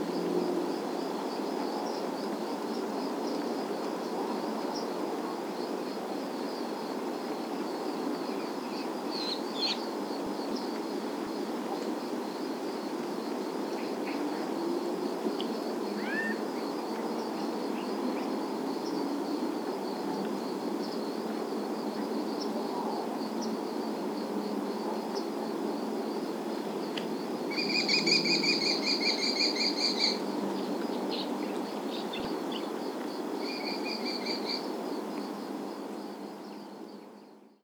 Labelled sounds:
American Kestrel (Falco sparverius)